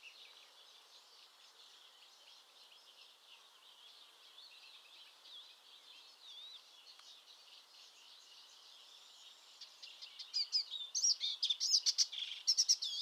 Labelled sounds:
Western Olivaceous Warbler (Iduna opaca)
- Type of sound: song